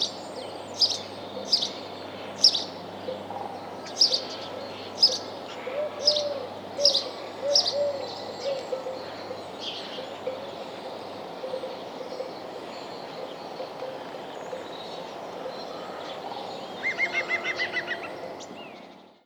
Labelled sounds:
European Green Woodpecker (Picus viridis)
- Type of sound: song